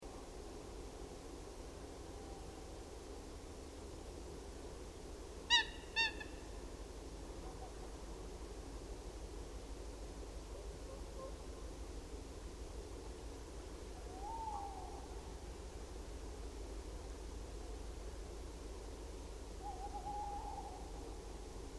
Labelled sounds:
Eurasian Coot (Fulica atra)
- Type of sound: flight call
- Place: Kallerö, Östhammar, Uppland, Sweden
- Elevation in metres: 10
- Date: 2014-03-29 23:35
- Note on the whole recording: Migratory flight call over water